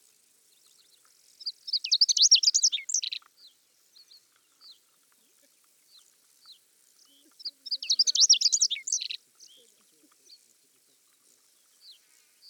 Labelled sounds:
Chestnut-eared Bunting (Emberiza fucata)
- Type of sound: song
- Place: Torma Lake, Buryatia, Russian Federation
- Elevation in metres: 550
- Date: 2019-06-24 10:30